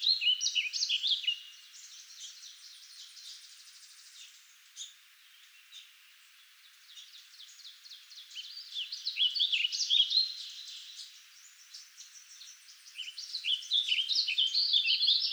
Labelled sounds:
Warbling Vireo (Vireo gilvus)
- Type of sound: song